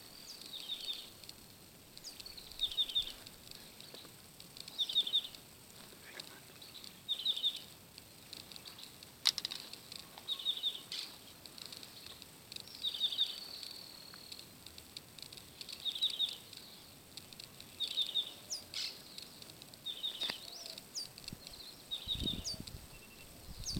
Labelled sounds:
Many-colored Chaco Finch (Saltatricula multicolor)
- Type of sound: song
- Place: La Banda, Santiago del Estero, Argentina
- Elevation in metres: 220
- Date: 2019-12-06 09:00